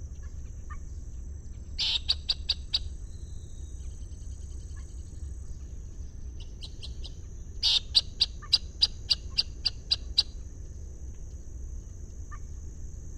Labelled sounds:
Northern Jacana (Jacana spinosa)
- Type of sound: call